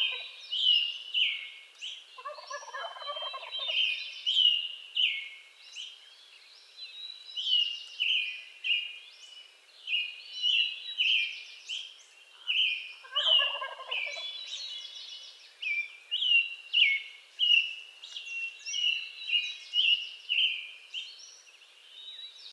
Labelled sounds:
American Robin (Turdus migratorius)
- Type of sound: dawn song